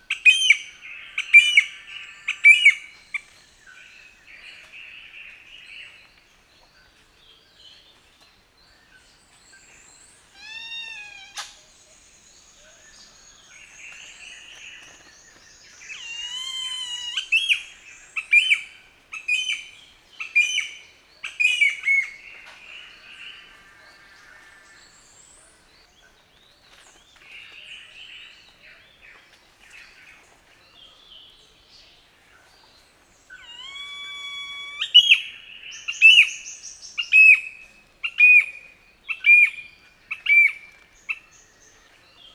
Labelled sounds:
White-throated Woodcreeper (Xiphocolaptes albicollis)